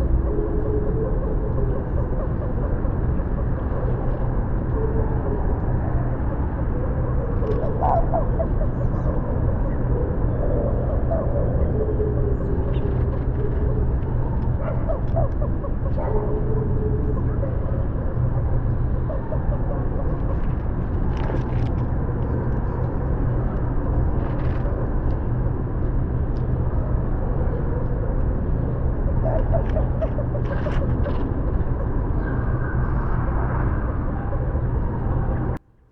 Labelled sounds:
Inca Dove (Columbina inca)
- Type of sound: call
- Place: Lomas de Bezares Miguel Hidalgo Mexico city, Mexico
- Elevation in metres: 2500
- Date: 2017-08-20 08:30